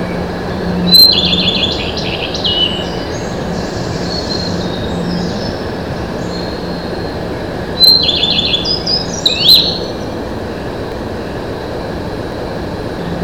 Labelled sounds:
Common Redstart (Phoenicurus phoenicurus)
- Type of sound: song